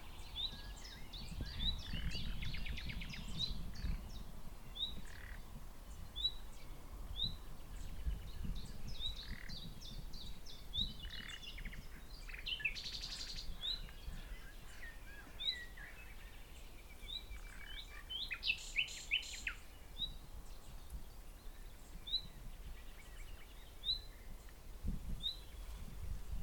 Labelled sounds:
Common Nightingale (Luscinia megarhynchos)
- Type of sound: alarm call